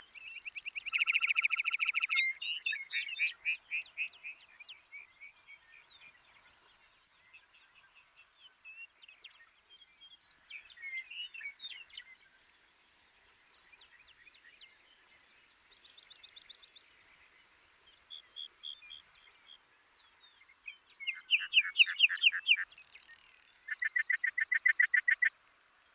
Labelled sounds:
Lark Bunting (Calamospiza melanocorys)
- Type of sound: song